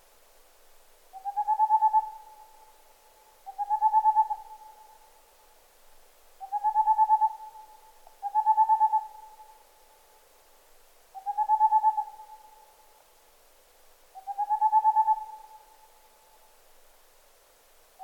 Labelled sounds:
Boreal Owl (Aegolius funereus)
- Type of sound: song